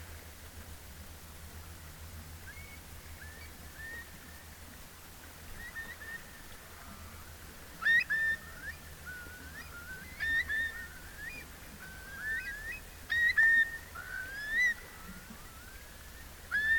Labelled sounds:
Eurasian Curlew (Numenius arquata)
- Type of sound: nocturnal flight call
- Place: Derrynafinnia, County Cork, Ireland
- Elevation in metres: 0
- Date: 2021-06-27 00:00